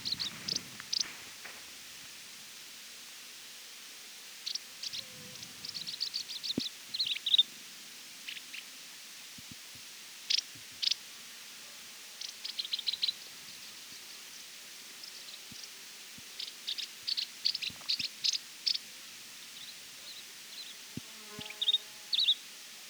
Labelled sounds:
Long-billed Crombec (Sylvietta rufescens)